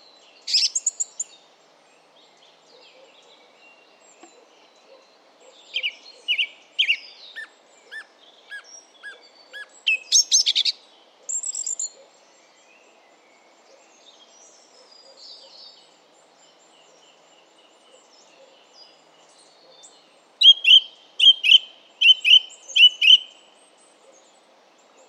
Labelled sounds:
Song Thrush (Turdus philomelos)
- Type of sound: song